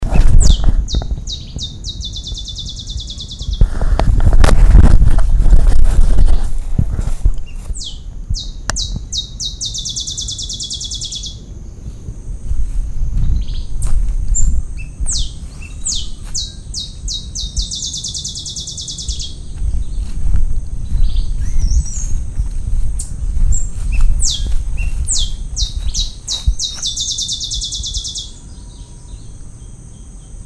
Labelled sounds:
Olive Sparrow (Arremonops rufivirgatus)
- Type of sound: song
- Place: El Rodeo, Ciudad Colon, San Jose, Costa Rica
- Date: 2009-08-08